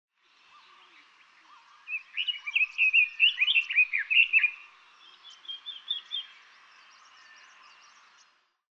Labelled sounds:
Chestnut-bellied Rock Thrush (Monticola rufiventris)
- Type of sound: song
- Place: Shilong - Cherrapunjee rd, Meghalaya, India
- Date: 2018-03-28 09:00
- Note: ID certainty 70%. This species was around, but never saw it singing